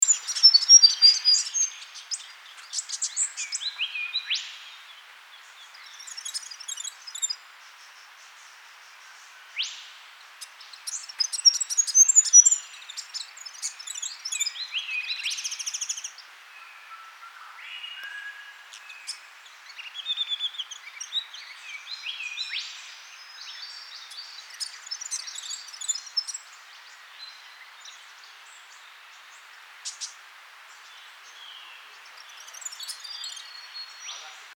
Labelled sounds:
Brown Thornbill (Acanthiza pusilla)
- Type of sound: call
- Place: Wirrawilla Rainforest walk, Toolangi, Victoria, Australia
- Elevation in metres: 650
- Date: 2015-10-13 08:07